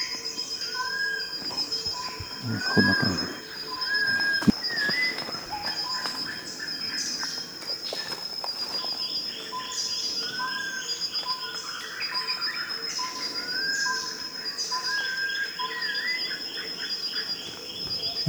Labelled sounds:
Finsch's Rufous Thrush (Stizorhina finschi)
- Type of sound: song
- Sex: male
- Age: adult
- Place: Gola Rainforest NP, Sierra Leone
- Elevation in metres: 280
- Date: 2023-02-02 09:16